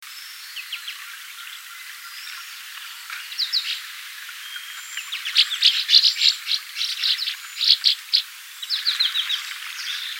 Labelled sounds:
Northern Rough-winged Swallow (Stelgidopteryx serripennis)
- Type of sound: call
- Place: Warrior Point Trail, Sauvie Island, Columbia County, Oregon, United States
- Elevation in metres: 10
- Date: 2020-05-24 10:15